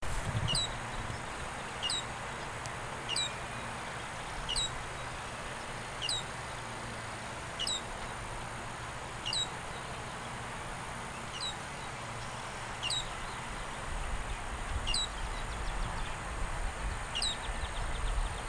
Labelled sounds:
Loggerhead Shrike (Lanius ludovicianus)
- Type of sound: song
- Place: Sugar Land, Fort Bend County, Texas, United States
- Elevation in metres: 20
- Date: 2015-03-27 09:06